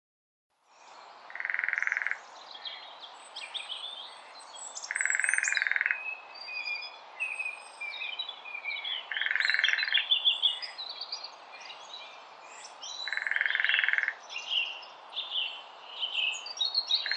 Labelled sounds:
Lesser Spotted Woodpecker (Dryobates minor)
- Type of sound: drumming
- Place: Bègles, Gironde, Nouvelle-Aquitaine, France
- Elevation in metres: 10
- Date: 2021-02-14 09:30
- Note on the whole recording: Zoom H4n mics. Low cut and Noise Reduction. A Lesser Spotted Woodpecker drumming. Lot of birds singing also in this sunny morning